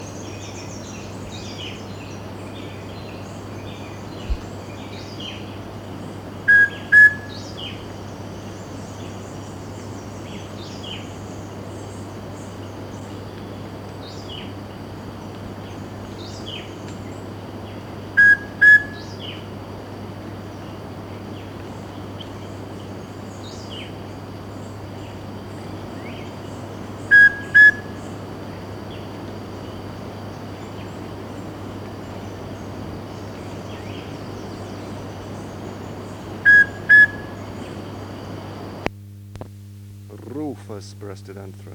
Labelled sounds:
Rufous-breasted Antthrush (Formicarius rufipectus)
- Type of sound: call
- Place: San Pedro (i.e. Cock of the Rock Lodge), Manu Road (1500-1700), Peru
- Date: 2001-10-16